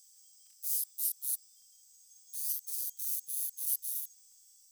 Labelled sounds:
Thomas's Fruit-eating Bat (Dermanura watsoni)
- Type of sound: social call
- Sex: female
- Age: adult
- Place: La Virgen, Sarapiqui, Heredia Province, Costa Rica
- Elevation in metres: 60
- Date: 2014-01-08 18:30
- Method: in the hand
- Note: Sound recorded is a distress call